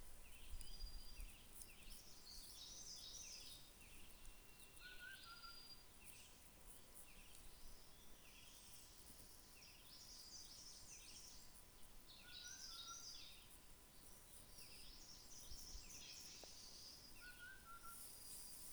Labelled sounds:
Streak-breasted Scimitar Babbler (Pomatorhinus ruficollis)
- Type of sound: song
- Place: Hubei, China
- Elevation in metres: 1300
- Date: 2023-05-12 06:14